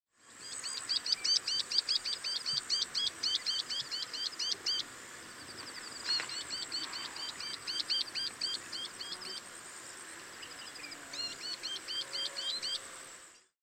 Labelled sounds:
Levaillant's Cisticola (Cisticola tinniens)
- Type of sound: call
- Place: Chitunta plain, Mwinilunga, North-Western province, Zambia
- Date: 2019-09-23 16:00